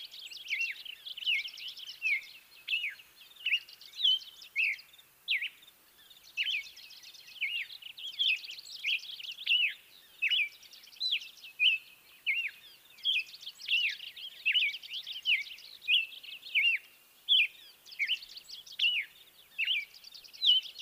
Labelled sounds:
Hepatic Tanager (Piranga hepatica)
- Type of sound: song